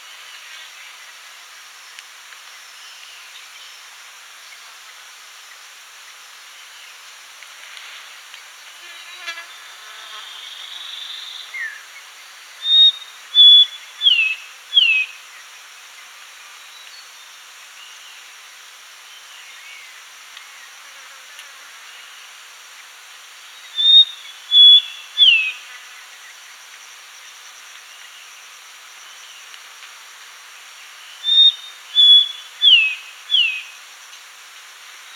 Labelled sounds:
Black-winged Cuckooshrike (Lalage melaschistos)
- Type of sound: song